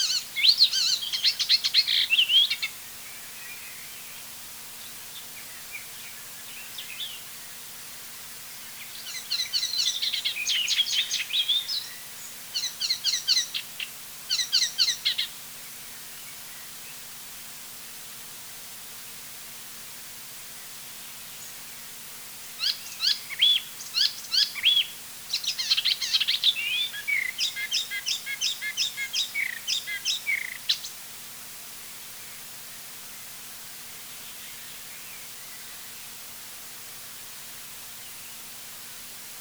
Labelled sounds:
Icterine Warbler (Hippolais icterina)
- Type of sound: song